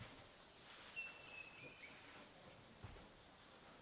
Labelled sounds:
Cinnamon Woodpecker (Celeus loricatus)
- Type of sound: call
- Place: Refugio Bartola, El Castillo, Departamento de Río San Juan, Nicaragua
- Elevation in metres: 70
- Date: 2017-03-11 08:40
- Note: Near edge of rain forest. Recording unmodified